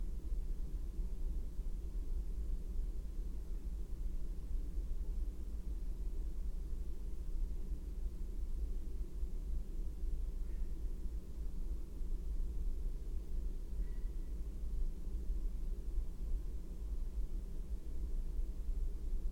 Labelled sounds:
Grey Heron (Ardea cinerea)
- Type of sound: nocturnal flight call
- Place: Great Britain, North Yorkshire, England, United Kingdom
- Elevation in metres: 30
- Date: 2021-04-04 00:00